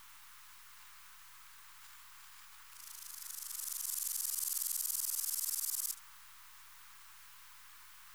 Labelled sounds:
Omocestus haemorrhoidalis
- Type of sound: calling song
- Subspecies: haemorrhoidalis
- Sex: male
- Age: adult
- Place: Töv Aimag, bewaldete Hügel, ca. 20 km nördl. Tereldsch, Mongolia
- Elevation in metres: 1850
- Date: 1997-08-15 17:30
- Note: Filename: omohae04.wav; light: in sunlight; tape no.: S97/1; oder CHA033; Temperatur geschaetzt